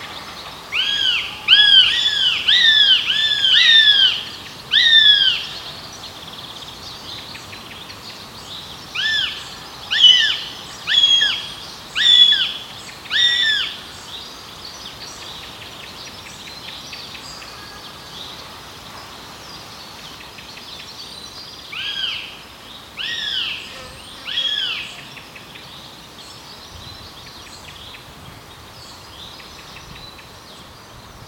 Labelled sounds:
Northern Goshawk (Accipiter gentilis)